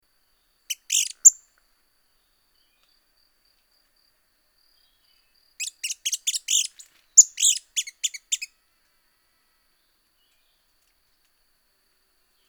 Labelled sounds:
Flavescent Flycatcher (Myiophobus flavicans)
- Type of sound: song?
- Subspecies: flavicans
- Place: Santa Cecilia track, above Paquisha, Zamora-Chinchipe, Ecuador
- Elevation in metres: 1740
- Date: 2011-08-08 10:10
- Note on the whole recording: song or agitated calls in response to playback